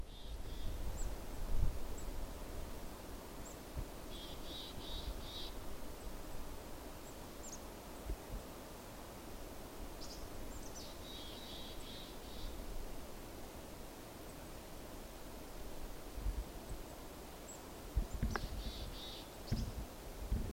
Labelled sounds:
Mountain Chickadee (Poecile gambeli)
- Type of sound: call
- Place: Little Belt Mountains, Dry Wolf Creek area, Judith Basin County, Montana, United States
- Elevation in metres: 1700
- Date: 2016-03-18 15:11